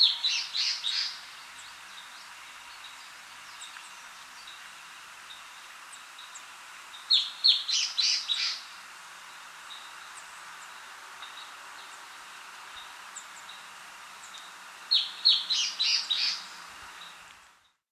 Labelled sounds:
Streak-headed Antbird (Drymophila striaticeps)
- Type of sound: song